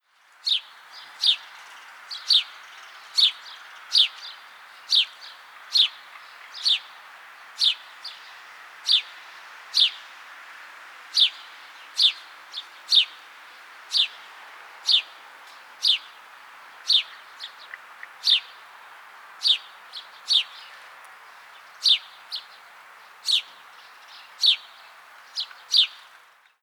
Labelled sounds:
House Sparrow (Passer domesticus)
- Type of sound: song
- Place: Tychy, Tychy, śląskie, Poland
- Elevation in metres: 260
- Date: 2019-03-18 13:30